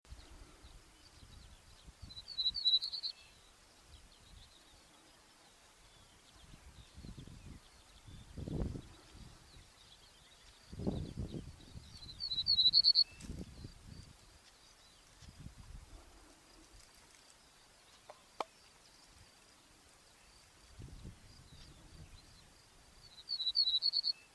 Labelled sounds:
Ortolan Bunting (Emberiza hortulana)
- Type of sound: song
- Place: Pitões das Junias, Montalegre, Vila Real, Portugal
- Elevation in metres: 1100
- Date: 2018-07-07 14:34